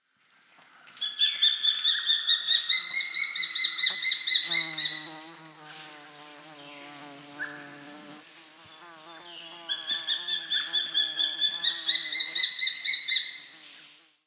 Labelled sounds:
Brown Goshawk (Accipiter fasciatus)
- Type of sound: call
- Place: Kakadu National Park (near Kakadu), Northern Territory, Australia
- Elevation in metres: 20
- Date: 2012-10-27 08:30